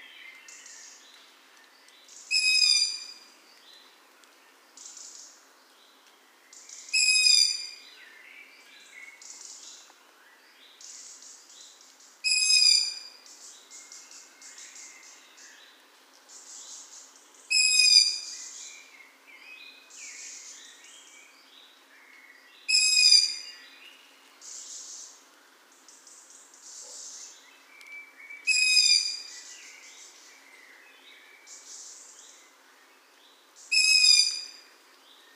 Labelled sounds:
Long-eared Owl (Asio otus)
- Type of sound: call